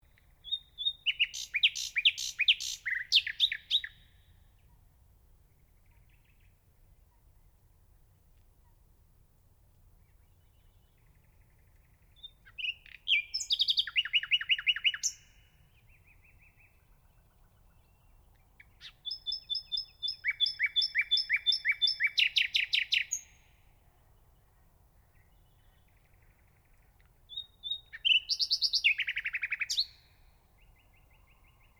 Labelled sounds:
Common Nightingale (Luscinia megarhynchos)
- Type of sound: song
- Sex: male
- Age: adult
- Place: Knepp Castle Estate Walkers’ Car Park (near Dial Post), West Sussex, England, United Kingdom
- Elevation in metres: 30
- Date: 2022-05-14 02:58
- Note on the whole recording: Nightingale sings from the willow (salix caprea) against a nearly full moon on a starry night in the Knepp Estate scrubland. Another Nightingale can be heard in the background along with a vixen calling for a mate. Unusually long verse (01:36). There’s an hour and a quarter until sunrise. Approx weather conditions: clear skies; 7-9 degrees Celsius; wind SW 4.35mph. The road nearby can be heard (A24). It is a Saturday. This recording is unaltered (no EQ, no cuts). A longer and higher quality version (.wav) of this recording is available on request. Recorded with two Sennheiser MKH (shotgun and figure of 8)